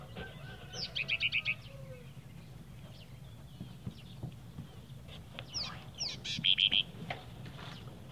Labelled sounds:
Rattling Cisticola (Cisticola chiniana)
- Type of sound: song
- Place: Kisongo, Arusha, Tanzania
- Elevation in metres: 1450
- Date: 2011-11-22 08:00
- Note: ZoomH4n Rode videomic